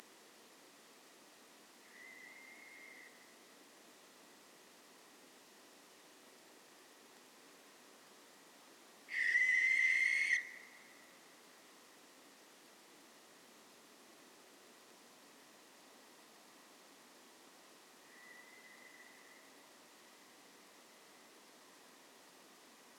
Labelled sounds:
Western Barn Owl (Tyto alba)
- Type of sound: nocturnal flight call
- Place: Cimetière du Père Lachaise, France
- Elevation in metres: 90
- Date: 2024-03-19 03:15